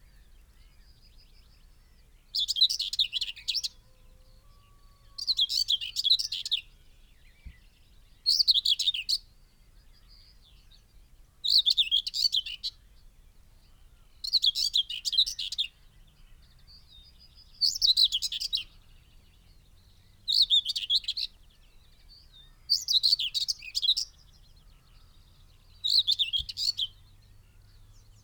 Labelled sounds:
Common Whitethroat (Curruca communis)
- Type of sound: song